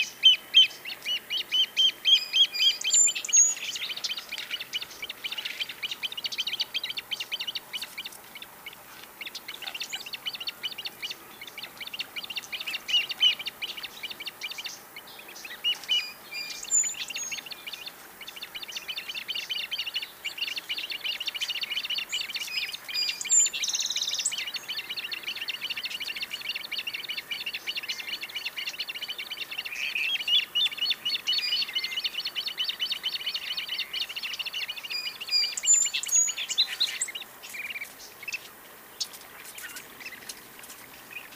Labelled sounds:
Western Grebe (Aechmophorus occidentalis)